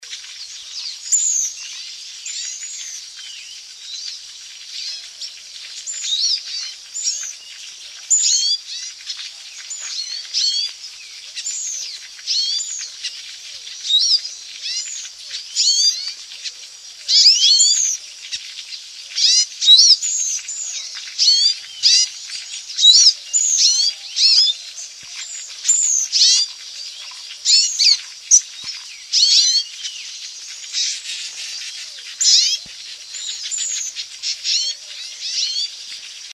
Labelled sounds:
Variegated Flycatcher (Empidonomus varius)
- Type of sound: song
- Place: Posse dos Coqueiros - Areal - RJ, Brazil
- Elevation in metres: 600
- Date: 2007-12-01 08:30